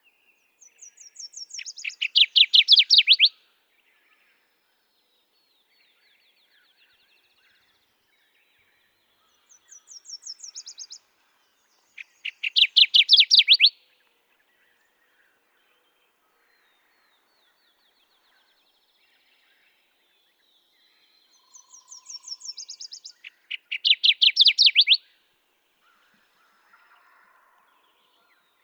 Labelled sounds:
Kirtland's Warbler (Setophaga kirtlandii)
- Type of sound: song